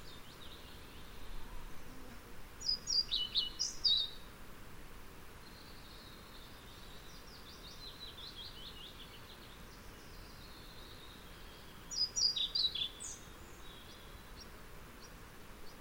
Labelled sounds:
European Pied Flycatcher (Ficedula hypoleuca)
- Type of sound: song